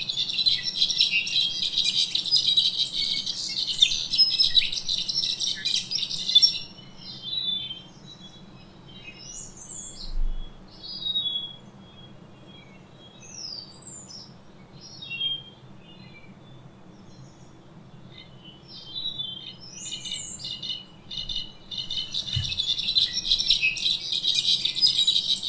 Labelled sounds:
Brown-backed Solitaire (Myadestes occidentalis)
- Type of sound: song